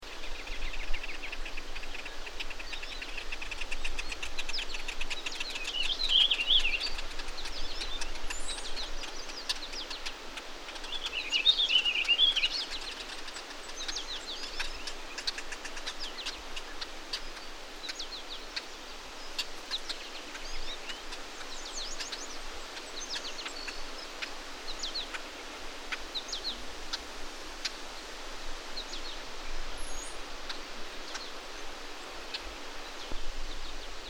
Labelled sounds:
Brewer's Blackbird (Euphagus cyanocephalus)
- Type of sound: km south of Fishing Lake, SK call, calls in series
- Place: Canada
- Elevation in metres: 3
- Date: 2013-06-16 15:30